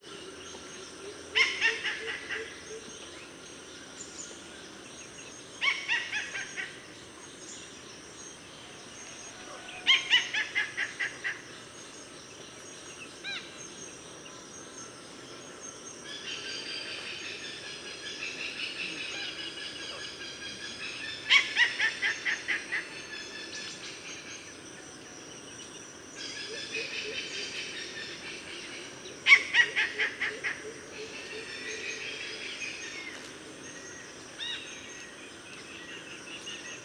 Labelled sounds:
Oriental Pied Hornbill (Anthracoceros albirostris)
- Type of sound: call
- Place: Cat Tien National Park, Cochinchina, Vietnam
- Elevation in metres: 70
- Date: 2013-01-01 08:18